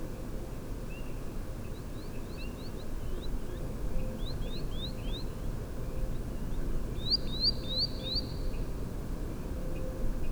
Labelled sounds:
Spotted Sandpiper (Actitis macularius)
- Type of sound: nocturnal flight call
- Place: Township Of Cavan Monaghan (near Millbrook), Peterborough County, Ontario, Canada
- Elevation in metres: 260
- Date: 2022-05-10 02:00
- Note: 3 calls of increasing volume (migrating)